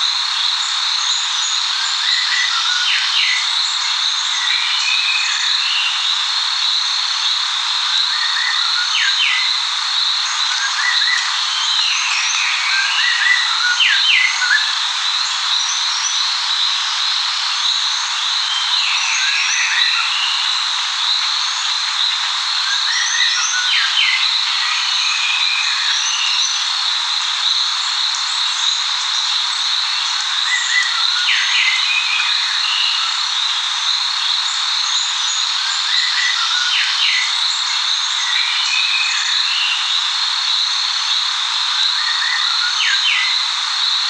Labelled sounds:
African Hill Babbler (Sylvia abyssinica)
- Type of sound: song